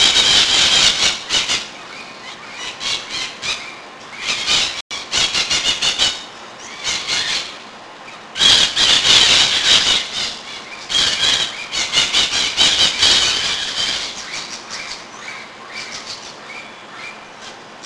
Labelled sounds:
White-eyed Parakeet (Psittacara leucophthalmus)